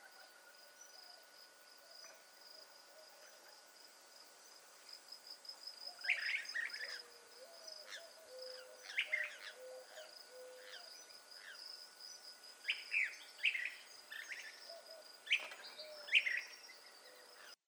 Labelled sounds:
Brown-crested Flycatcher (Myiarchus tyrannulus)
- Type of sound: call